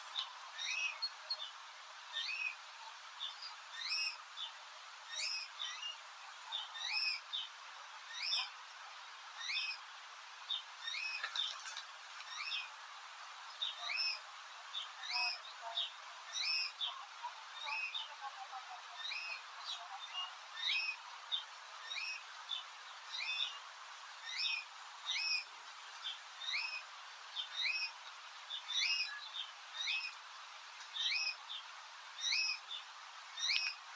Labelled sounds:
Eurasian Bullfinch (Pyrrhula pyrrhula)
- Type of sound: begging call
- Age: juvenile
- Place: Ahrensbök-Dunkelsdorf Ortsmitte (near Ahrensbök), Schleswig-Holstein, Germany
- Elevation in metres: 40
- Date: 2023-08-30 13:00
- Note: little Highpass-Filter 700 kHz juvenil continually begging